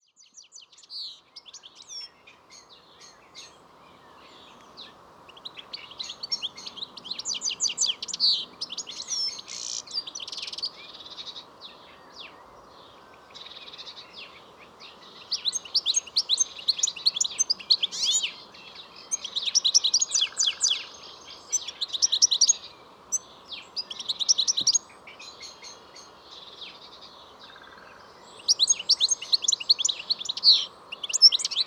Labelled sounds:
European Goldfinch (Carduelis carduelis)
- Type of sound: song, train noise
- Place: Great Britain (near Marshfield), Newport, Wales, United Kingdom
- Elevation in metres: 10
- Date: 2022-04-30 18:51